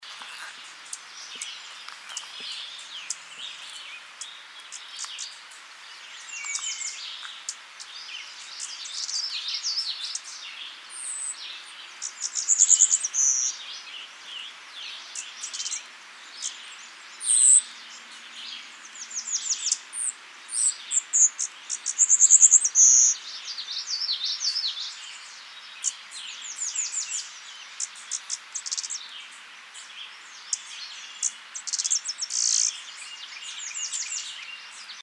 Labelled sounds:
Golden-winged Warbler (Vermivora chrysoptera)
- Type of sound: call, song
- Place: S of Old Mine Rd X Millbrook Rd, Delaware Water Gap area, Warren Co., NJ, United States
- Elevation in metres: 130
- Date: 2012-05-13 12:05